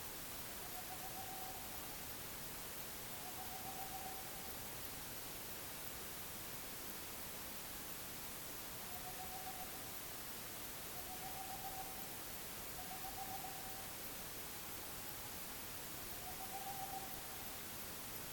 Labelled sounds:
Boreal Owl (Aegolius funereus)